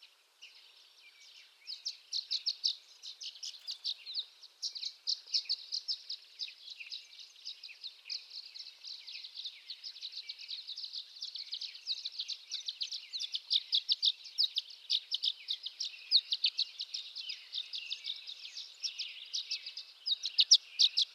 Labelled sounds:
Violet-green Swallow (Tachycineta thalassina)
- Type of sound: dawn song